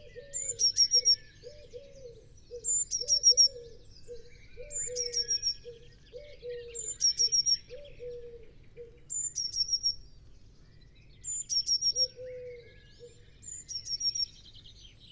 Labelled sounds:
Eurasian Blue Tit (Cyanistes caeruleus)